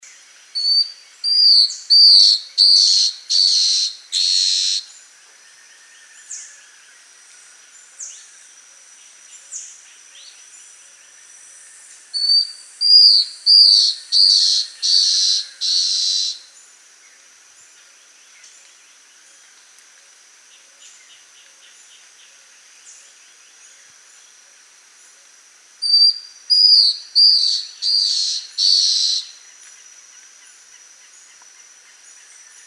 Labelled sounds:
Scaled Antbird (Drymophila squamata)
- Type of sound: song
- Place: Reserva Ecológica de Guapiaçu, RJ, Brazil
- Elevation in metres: 50
- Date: 2005-04-08 09:00